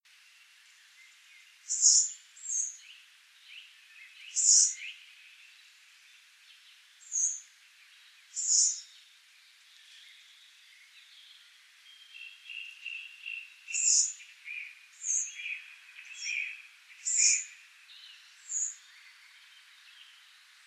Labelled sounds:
Tawny Owl (Strix aluco)
- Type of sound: call
- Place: Wycombe District (near Stokenchurch), Buckinghamshire, England, United Kingdom
- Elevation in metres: 180
- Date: 2014-06-02 21:00
- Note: Calls of 3-4 juv